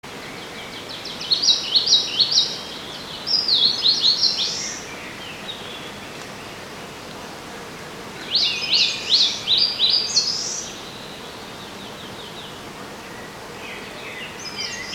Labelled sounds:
Eastern Crowned Warbler (Phylloscopus coronatus)
- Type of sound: song
- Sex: male
- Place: Gornyy Khutor, Chernigovskiy rayon, Primorskiy kray, Russian Federation
- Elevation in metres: 180
- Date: 2015-05-17 08:30